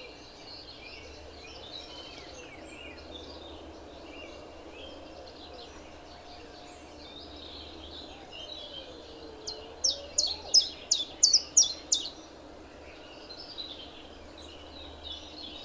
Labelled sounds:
Common Chiffchaff (Phylloscopus collybita)
- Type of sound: song